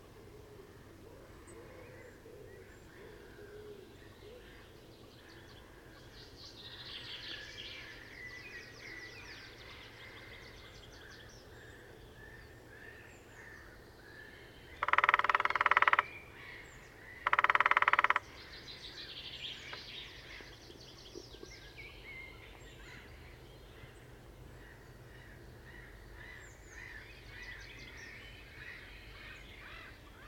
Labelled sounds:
Lesser Spotted Woodpecker (Dryobates minor)